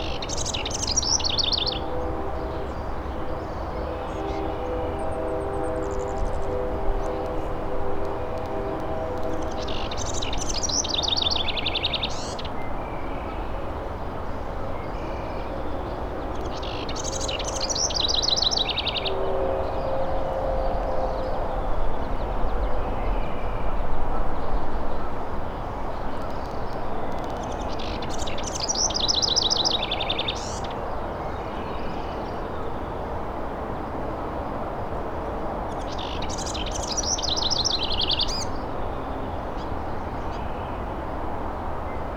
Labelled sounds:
House Wren (Troglodytes aedon)
- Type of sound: song